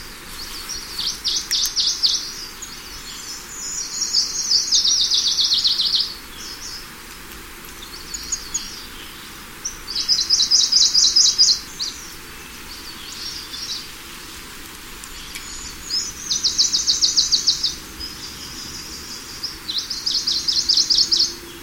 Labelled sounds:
Claudia's Leaf Warbler (Phylloscopus claudiae)
- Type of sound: song
- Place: Jiuzhaigou, China
- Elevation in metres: 2300
- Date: 2015-05-29 14:00